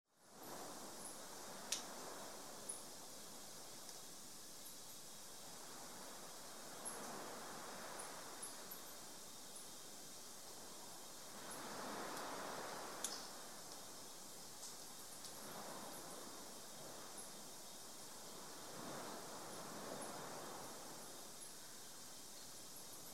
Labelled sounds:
Rifleman (Acanthisitta chloris)
- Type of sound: call
- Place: Ulva Island, New Zealand
- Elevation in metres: 50
- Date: 2018-07-03 16:20
- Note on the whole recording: Grand flourish at 0:32. Extracted from soundscape (unattended recorder). Bird seen in the vicinity. Some EQ applied to reduce confounding noise